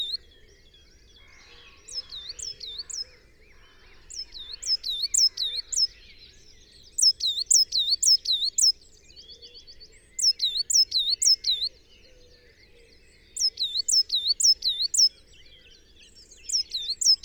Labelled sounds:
Coal Tit (Periparus ater)
- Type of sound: song
- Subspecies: britannicus
- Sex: male
- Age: adult
- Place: Ryedale District (near Helperthorpe), North Yorkshire, England, United Kingdom
- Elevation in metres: 80
- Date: 2020-04-07 05:59
- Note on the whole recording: Coal tit call ... song ... dpa 4060s in a parabolic to MixPre 3 ... not filtered ... background noise